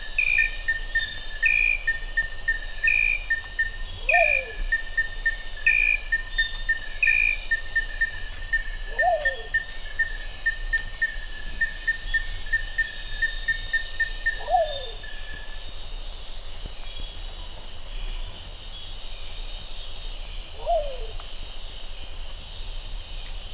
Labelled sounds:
Long-tailed Potoo (Nyctibius aethereus)
- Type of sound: song
- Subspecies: aethereus
- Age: adult
- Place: Iguaí, Bahia, Brazil
- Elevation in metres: 950
- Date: 2023-10-18 20:35